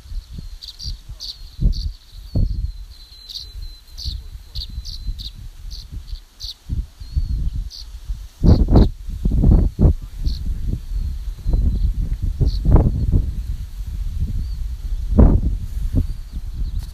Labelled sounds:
Tree Swallow (Tachycineta bicolor)